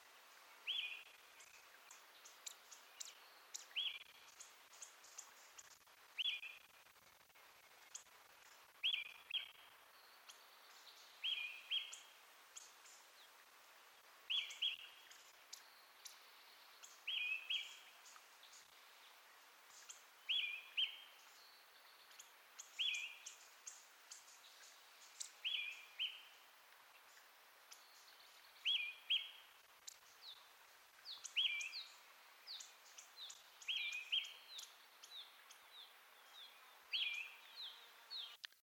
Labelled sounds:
Olive-sided Flycatcher (Contopus cooperi)
- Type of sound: song